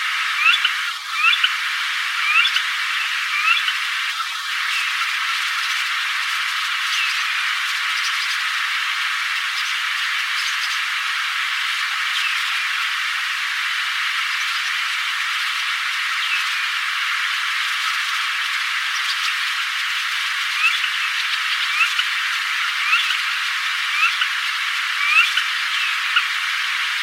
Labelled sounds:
Black-necked Grebe (Podiceps nigricollis)
- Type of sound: call
- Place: Luna Lake, Apache National Forest, Alpine, Apache County, Arizona, United States
- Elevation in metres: 2400
- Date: 2015-04-09 18:00
- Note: Same bird(s) as XC287908. Amplification, low and high pass filters used in Audacity. Say's Phoebe in background clipped for stand alone recording XC289237